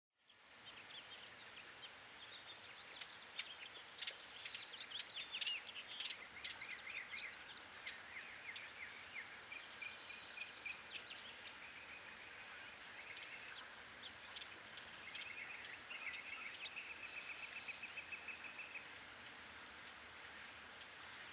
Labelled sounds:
Orange-crowned Warbler (Leiothlypis celata)
- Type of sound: call
- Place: Point Loma Nazarene University, San Diego, California, United States
- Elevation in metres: 100
- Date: 2013-04-27 12:12
- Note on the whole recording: moving through deep brush